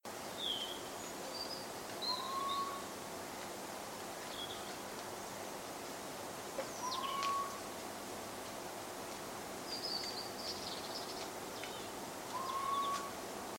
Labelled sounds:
Little Owl (Athene noctua)
- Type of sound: song
- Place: Sainte-Foy-d'Aigrefeuille, Haute-Garonne, Occitanie, France
- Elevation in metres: 170
- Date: 2019-02-06 05:30
- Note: with song of E. rubecula